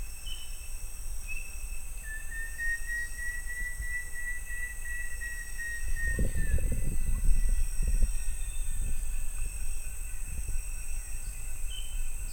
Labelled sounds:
Chocolate-backed Kingfisher (Halcyon badia)
- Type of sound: call